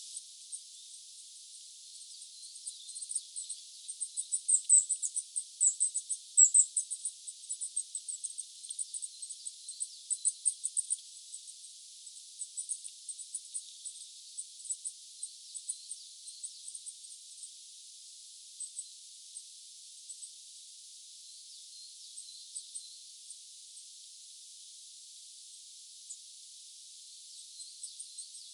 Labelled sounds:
Goldcrest (Regulus regulus)
- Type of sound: call
- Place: Siebentischwald, Augsburg, Bavarian Swabia, Bavaria(katta 1), Germany
- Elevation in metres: 500
- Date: 2016-02-10 07:00